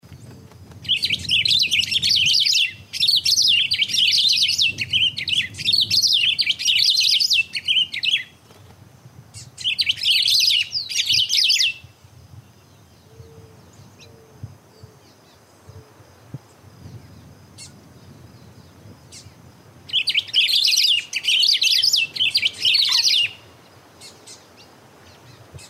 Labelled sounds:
Black-throated Saltator (Saltatricula atricollis)
- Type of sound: song
- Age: adult
- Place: Patrocínio, Minas Gerais State, Brazil
- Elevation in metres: 950
- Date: 2022-03-29 08:00